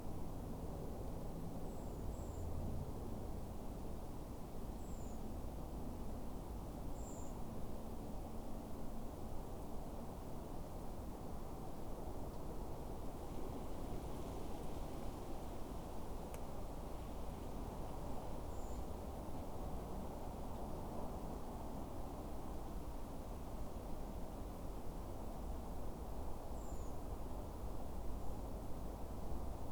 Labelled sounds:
Redwing (Turdus iliacus)
- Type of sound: nocturnal flight call
- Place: Great Britain (near Huddersfield), West Yorkshire, England, United Kingdom
- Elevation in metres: 150
- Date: 2021-10-23 02:40